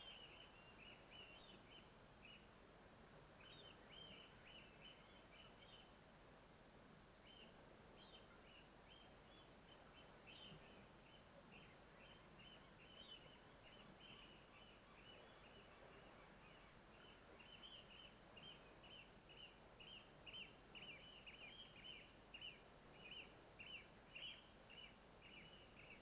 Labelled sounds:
Eurasian Oystercatcher (Haematopus ostralegus)